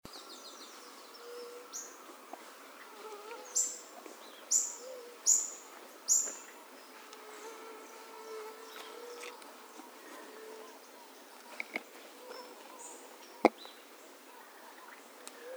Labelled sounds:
Yellow-olive Flatbill (Tolmomyias sulphurescens)
- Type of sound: song
- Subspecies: exortivus
- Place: Hato Pinero, Laguna Grande, Cojedes, Venezuela
- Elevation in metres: 80
- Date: 2008-01-28 07:00
- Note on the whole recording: Natural vocalizations. Bird unseen, but about 4m up in deciduous tropical forest